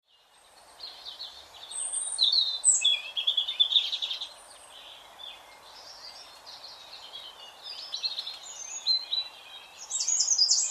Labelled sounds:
European Robin (Erithacus rubecula)
- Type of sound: song
- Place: Sete Fontes, São Victor (near Braga) Braga, Portugal
- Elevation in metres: 220
- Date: 2020-05-18 9:59